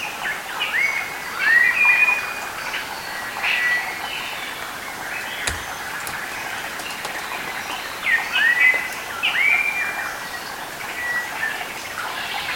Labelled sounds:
Tanzanian Illadopsis (Illadopsis distans)
- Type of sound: song
- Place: Suni camp, Chita Forest, southern Udzungwa Scarp, Tanzania
- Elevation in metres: 1502
- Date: 2019-07-16 06:56